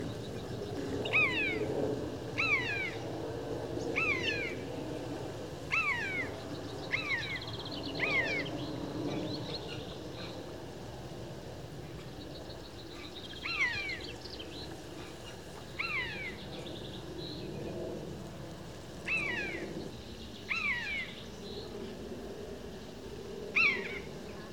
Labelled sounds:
Common Buzzard (Buteo buteo)
- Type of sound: call
- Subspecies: buteo
- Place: Oudewater, Lopik, Utrecht, Netherlands
- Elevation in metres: 0
- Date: 2021-06-26 19:20